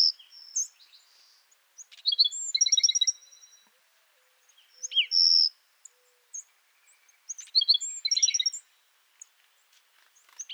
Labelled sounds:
Black-throated Sparrow (Amphispiza bilineata)
- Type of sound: song